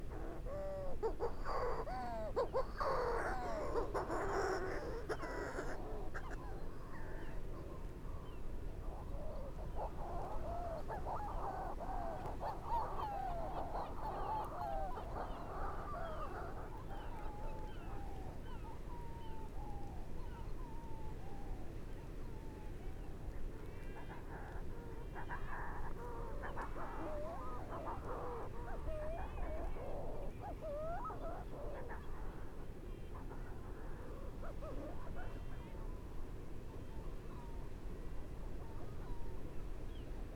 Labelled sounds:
Manx Shearwater (Puffinus puffinus)
- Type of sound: call
- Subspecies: puffinus
- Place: Marloes and St. Brides, Pembrokeshire, Wales, United Kingdom
- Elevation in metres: 30
- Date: 2016-05-20 00:26
- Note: Manx shearwater call and song ..? not filtered ... parabolic ... background noise ... calls coming from a burrow